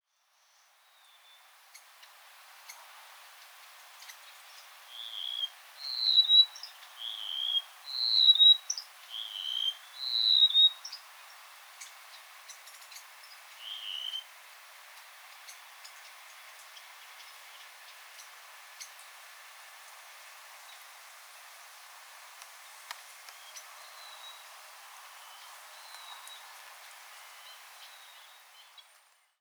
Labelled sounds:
Golden-bellied Gerygone (Gerygone sulphurea)
- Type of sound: subsong
- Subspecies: sulphurea
- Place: Bang Pakong, Bang Pakong District, Chachoengsao, Thailand
- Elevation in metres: 0
- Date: 2021-12-20 12:30